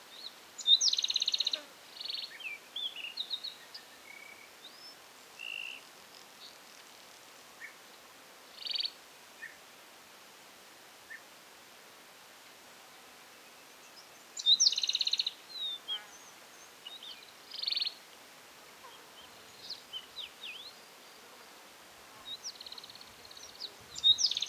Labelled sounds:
Dusky Sunbird (Cinnyris fuscus)